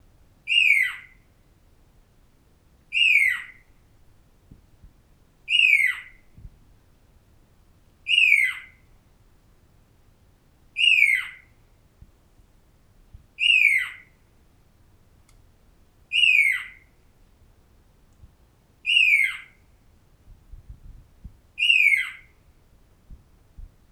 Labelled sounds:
Ocellated Tapaculo (Acropternis orthonyx)
- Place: Serrania de Las Baldias, San Felix, Antioquia, Colombia
- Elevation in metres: 3100
- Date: 2022-08-24 10:40